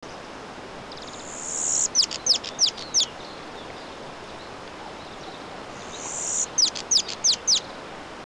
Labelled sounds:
Ash-breasted Sierra Finch (Geospizopsis plebejus)
- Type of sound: song
- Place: Tambomachay - near Cusco city, Peru
- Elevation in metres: 3725
- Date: 2008-02-15 07:30